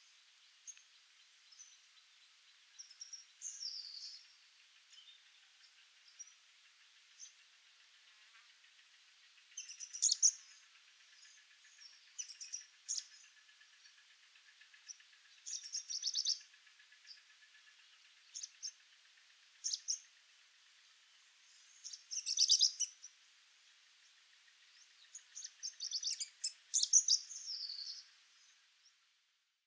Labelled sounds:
Grey-breasted Prinia (Prinia hodgsonii)